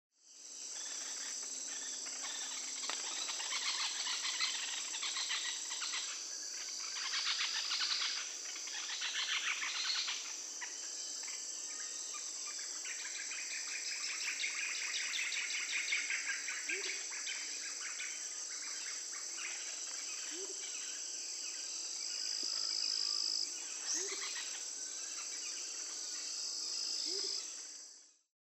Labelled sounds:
Yellow-billed Nunbird (Monasa flavirostris)
- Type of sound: song
- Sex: female, male
- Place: Senador Guiomard, Acre, Brazil
- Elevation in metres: 180
- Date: 2013-07-13 10:30